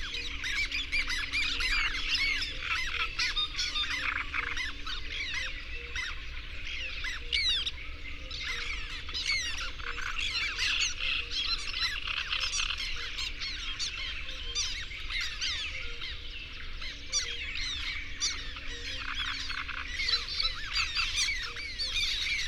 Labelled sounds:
Black Tern (Chlidonias niger)